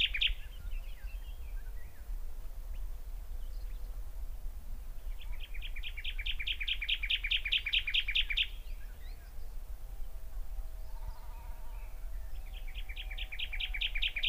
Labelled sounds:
Bangwa Forest Warbler (Bradypterus bangwaensis)
- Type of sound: song